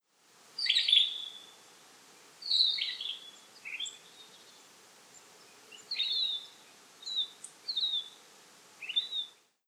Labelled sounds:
Pine Grosbeak (Pinicola enucleator)
- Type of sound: flight call
- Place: Degersjön, Umeå Municipality, Västerbottens län, Sweden
- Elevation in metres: 50
- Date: 2022-10-21 08:00